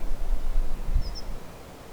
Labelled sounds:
Dunnock (Prunella modularis)
- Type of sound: nocturnal flight call
- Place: Drachten, Smallingerland, Friesland, Netherlands
- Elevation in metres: 0
- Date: 2024-03-13 04:30